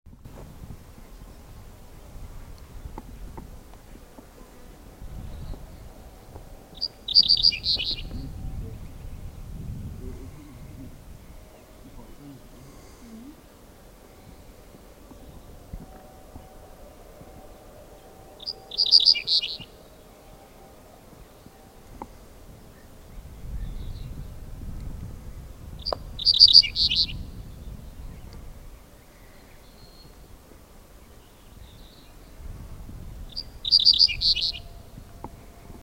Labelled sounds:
Cinereous Bunting (Emberiza cineracea)
- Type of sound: song
- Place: Korkuteli, Antalya, Turkey
- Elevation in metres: 700
- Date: 2011-05-27 09:00